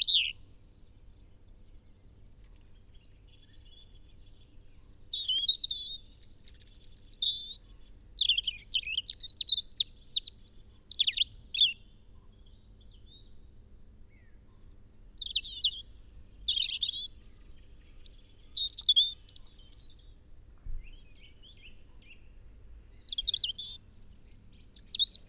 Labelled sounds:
European Robin (Erithacus rubecula)
- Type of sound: song